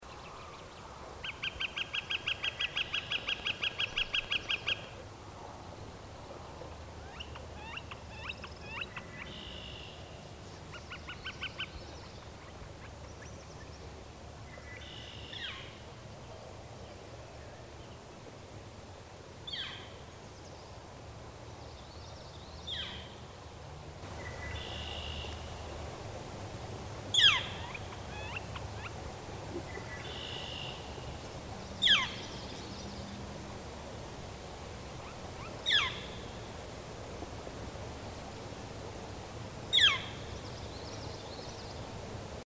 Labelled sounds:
Northern Flicker (Colaptes auratus)
- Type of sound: alarm call, call, wicka, wicka call as well as alarm call
- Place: Watts Flats WMA, Town of Harmony (near Panama), Chautauqua County, New York, United States
- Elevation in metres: 440
- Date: 2016-04-30 07:55